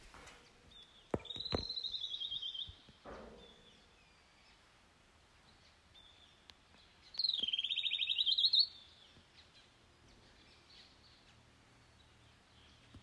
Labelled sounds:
Pale-throated Wren-Babbler (Spelaeornis kinneari)
- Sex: male
- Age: adult
- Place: Lao Chải, Mù Cang Chải, Yên Bái, Vietnam
- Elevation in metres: 1800
- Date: 2020-11-16 14:30